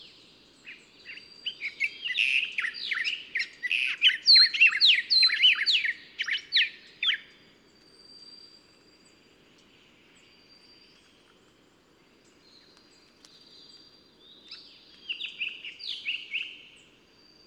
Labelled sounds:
Bronzed Drongo (Dicrurus aeneus)
- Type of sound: song
- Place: Nanheng, Taiwan
- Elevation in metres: 1500
- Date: 2021-02-25 09:00